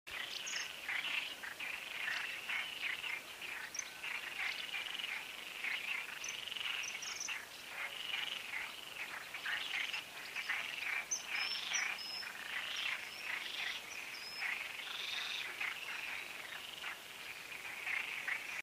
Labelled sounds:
Common Kingfisher (Alcedo atthis)
- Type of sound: flight call
- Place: cerca del real de la jara, sevilla, andalucía, Spain
- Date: 2015-06-17